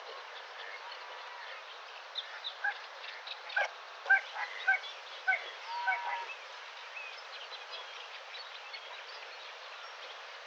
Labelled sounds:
Little Crake (Zapornia parva)
- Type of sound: song
- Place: Wetering, Steenwijkerland, Overijssel, Netherlands
- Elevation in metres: 0
- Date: 2019-05-22 11:00
- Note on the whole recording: normalized high pass low pass filtered